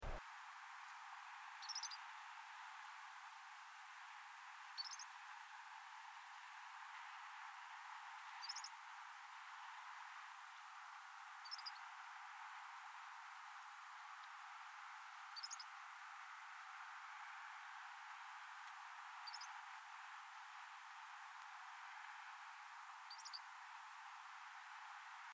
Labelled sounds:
European Serin (Serinus serinus)
- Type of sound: call
- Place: Shetland, United Kingdom
- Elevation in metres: 10
- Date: 2010-11-14
- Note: This bird later proved to be an escaped cage bird from Belgum!